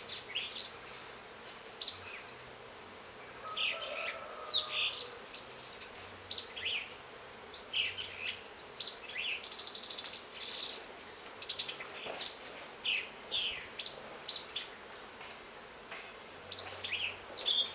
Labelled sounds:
Yellow-throated Euphonia (Euphonia hirundinacea)
- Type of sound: song